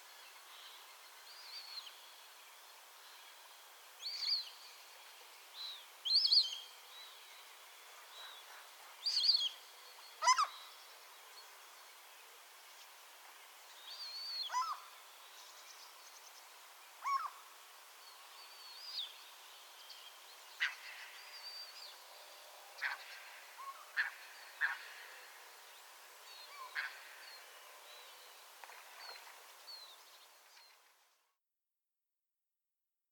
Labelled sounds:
Caspian Tern (Hydroprogne caspia)